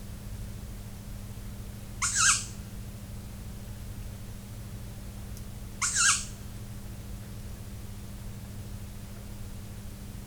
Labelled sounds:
Tawny Owl (Strix aluco)
- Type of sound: begging call